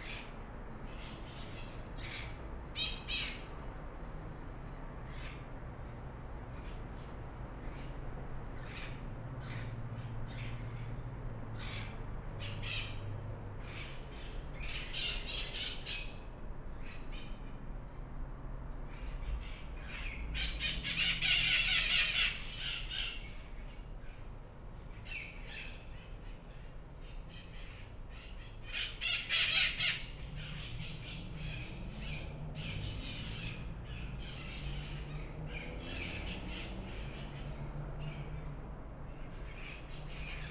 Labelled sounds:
Mitred Parakeet (Psittacara mitratus)